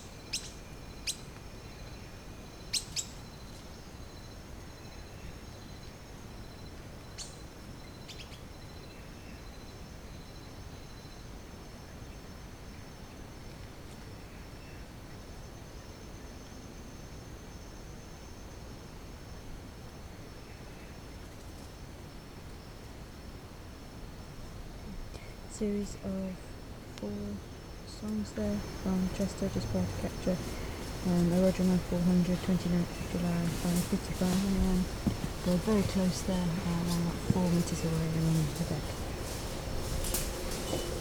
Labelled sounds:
Southern Chestnut-tailed Antbird (Sciaphylax hemimelaena)
- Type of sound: song